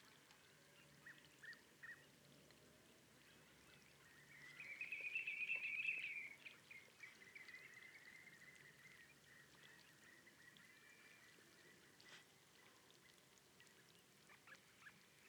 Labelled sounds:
Common Ringed Plover (Charadrius hiaticula)